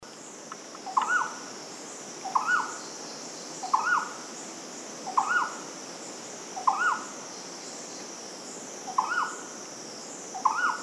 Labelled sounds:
Necklaced Barbet (Psilopogon auricularis)
- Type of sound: song
- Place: Trail to Mt Bidoup peak, Dalat, Vietnam
- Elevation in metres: 1800
- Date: 2014-03-06 12:42
- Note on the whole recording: Same bird as XC200854